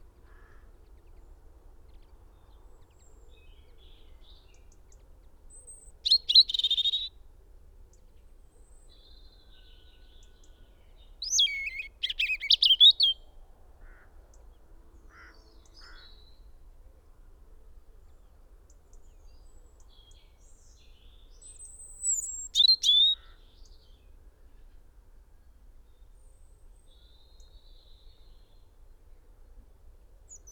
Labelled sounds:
European Robin (Erithacus rubecula)
- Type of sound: song